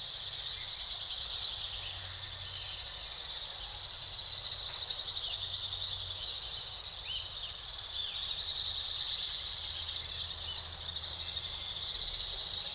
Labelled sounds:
Alpine Swift (Tachymarptis melba)